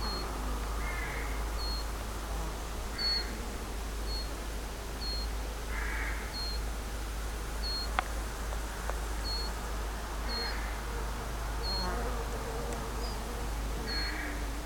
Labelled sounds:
Common Chiffchaff (Phylloscopus collybita)
- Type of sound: call